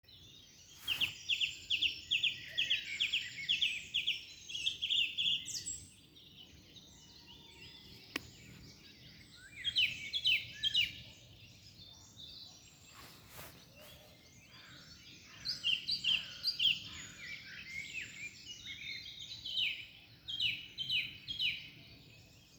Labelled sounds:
Song Thrush (Turdus philomelos)
- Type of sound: song
- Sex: male
- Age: adult
- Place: Leeuwarden, Leeuwarden, Friesland, Netherlands
- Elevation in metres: 0
- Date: 2020-05-21 20:58